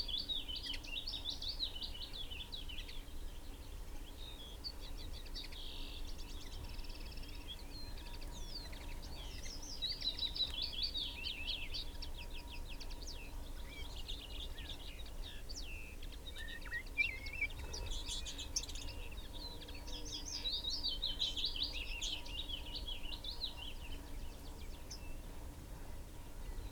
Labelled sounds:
Willow Warbler (Phylloscopus trochilus)
- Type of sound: song